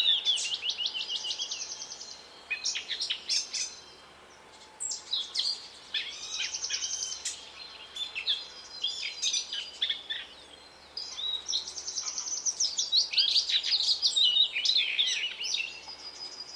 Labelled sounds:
Eurasian Blackcap (Sylvia atricapilla)
- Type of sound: song